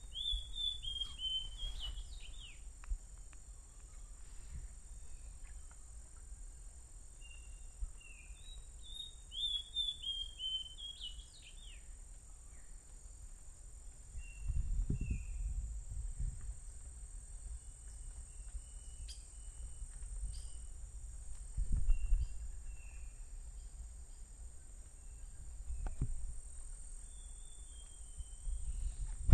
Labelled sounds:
Blue-black Grosbeak (Cyanoloxia cyanoides)
- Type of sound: song